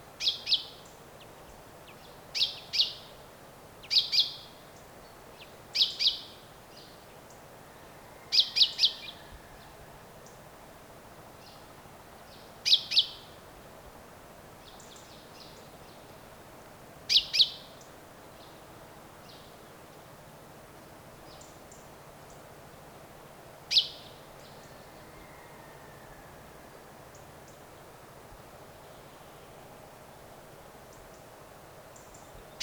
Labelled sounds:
Common Chaffinch (Fringilla coelebs)